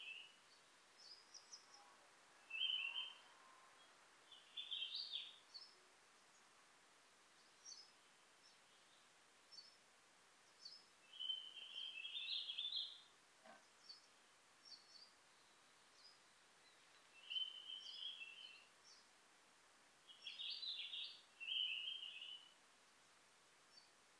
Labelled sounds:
White-browed Bush Robin (Tarsiger indicus)
- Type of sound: song